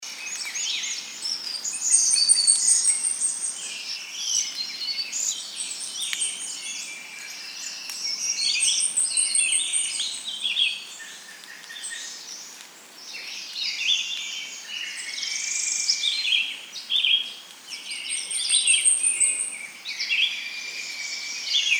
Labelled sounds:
Blackpoll Warbler (Setophaga striata)
- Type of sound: song
- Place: Garret Mountain Reservation, Passaic Co., NJ, United States
- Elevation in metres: 100
- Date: 2012-05-14 12:20
- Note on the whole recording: Natural song from a medium-paced migrant bird (unseen) about 15m up in mixed deciduous forest in park